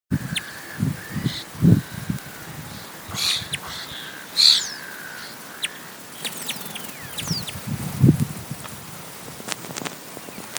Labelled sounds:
Red Crossbill (Loxia curvirostra)
- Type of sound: call
- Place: Norwick on Unst, United Kingdom
- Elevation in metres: 40
- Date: 2021-06-15 13:30